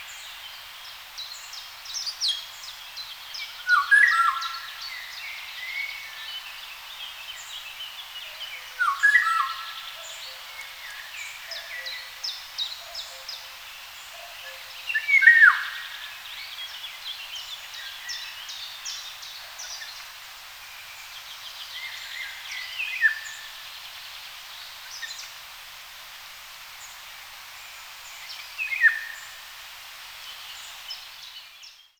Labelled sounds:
Eurasian Golden Oriole (Oriolus oriolus)
- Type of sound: song